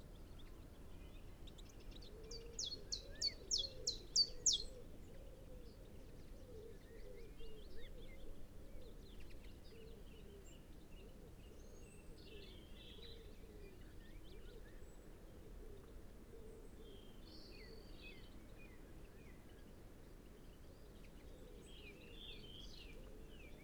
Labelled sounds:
Common Chiffchaff (Phylloscopus collybita)
- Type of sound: song
- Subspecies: collybita
- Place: Ryedale District (near West Lutton), North Yorkshire, England, United Kingdom
- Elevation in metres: 100
- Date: 2022-04-16 06:36